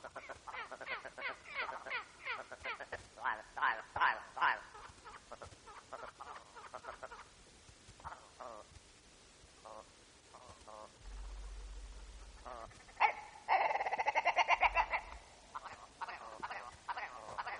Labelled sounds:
Willow Ptarmigan (Lagopus lagopus)
- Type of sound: call